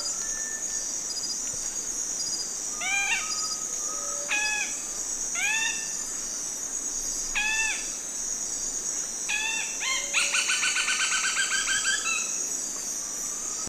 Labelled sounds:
Amazonian Barred Woodcreeper (Dendrocolaptes certhia)
- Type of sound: chamado/canto